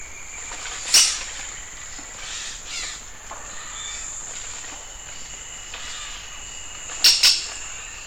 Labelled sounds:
Squirrel Cuckoo (Piaya cayana)
- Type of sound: call
- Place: Lower Rio Caura area, Bolivar, Venezuela
- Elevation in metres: 50
- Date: 1997-03-26 17:00
- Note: ID certainty 100%. (Archiv. tape 55 side B track 7 seq. B)